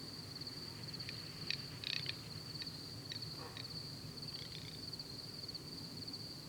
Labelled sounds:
Garganey (Spatula querquedula)
- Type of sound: nocturnal flight call
- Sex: male
- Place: Belz, Morbihan, Bretagne, France
- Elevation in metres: 10
- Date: 2021-06-05 23:00